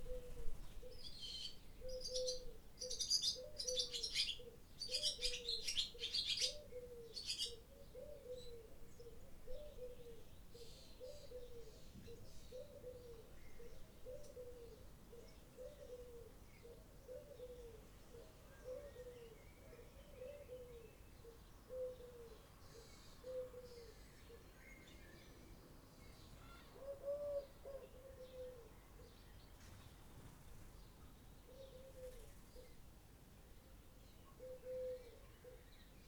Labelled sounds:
Barn Swallow (Hirundo rustica)
- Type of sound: song
- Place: Ryedale District (near Helperthorpe), North Yorkshire, England, United Kingdom
- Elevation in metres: 80
- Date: 2015-05-16 07:35
- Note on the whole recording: Swallow song ... not filtered ... integral mics of an LS11